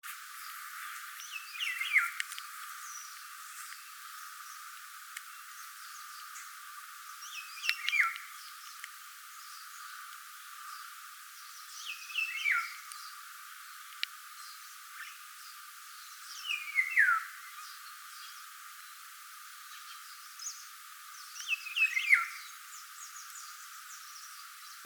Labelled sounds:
Indian Golden Oriole (Oriolus kundoo)
- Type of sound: song
- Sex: male
- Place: Kitab, Kitab District, Kashkadarya Province, Uzbekistan
- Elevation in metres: 650
- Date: 2014-05-11 06:00